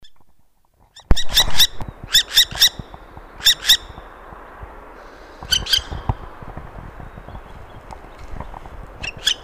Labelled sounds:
Northern Hawk-Owl (Surnia ulula)
- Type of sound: alarm call
- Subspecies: ulula
- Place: Palojoensuu, Enontekiö, Tunturi-Lappi, Lapland, Finland
- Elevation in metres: 280
- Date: 2015-06-25 02:00
- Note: Adult warning near an almost fully grown still begging juvenile. Recording is "organic", no alterations made